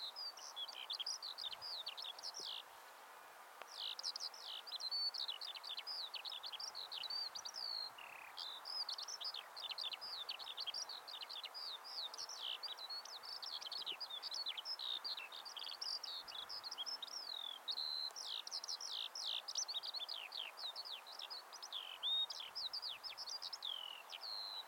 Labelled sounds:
Eurasian Skylark (Alauda arvensis)
- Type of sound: song